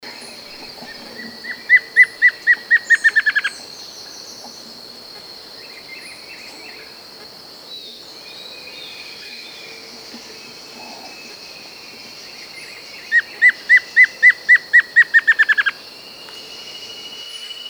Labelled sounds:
Plain Antvireo (Dysithamnus mentalis)
- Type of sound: song
- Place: Fazenda Colorado, Londrina - PR, Brazil
- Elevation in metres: 500
- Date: 2014-10-16 07:11